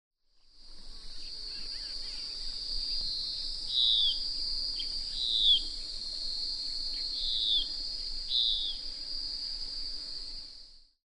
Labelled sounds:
Rufous-rumped Lark (Pinarocorys erythropygia)